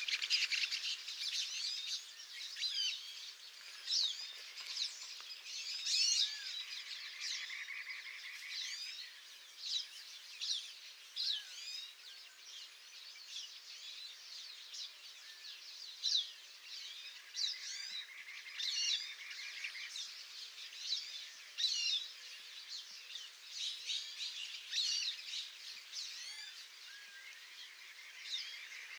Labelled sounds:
Pine Siskin (Spinus pinus)